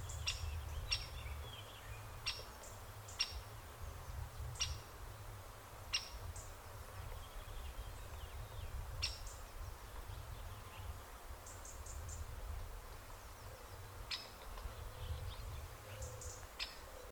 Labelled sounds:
Great Spotted Woodpecker (Dendrocopos major)
- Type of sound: call